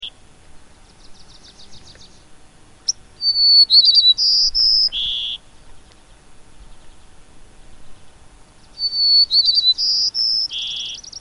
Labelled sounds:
White-crowned Sparrow (Zonotrichia leucophrys)
- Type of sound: song
- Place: Allen Creek, United States
- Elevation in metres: 200
- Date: 2011-06-15 23:00